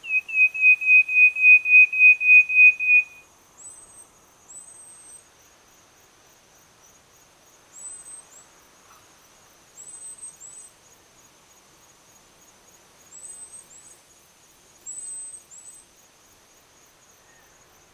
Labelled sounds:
Spotted Quail-thrush (Cinclosoma punctatum)